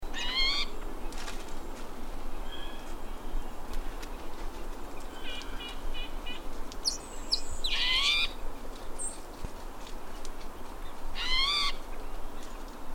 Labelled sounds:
Spotted Towhee (Pipilo maculatus)
- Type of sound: call
- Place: Pedder Bay, Metchosin, Vancouver Island, BC, Canada
- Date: 2012-10-10 08:16